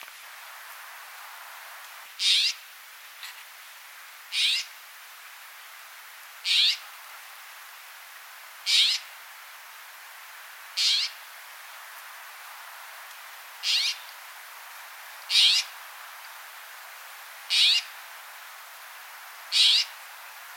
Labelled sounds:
Woodhouse's Scrub Jay (Aphelocoma woodhouseii)
- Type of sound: call
- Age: adult
- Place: Springdale, Washington County, Utah, United States
- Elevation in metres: 1400
- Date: 2020-01-02 11:30
- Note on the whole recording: Distinctive calls from a single individual in grassfields along the Virgin River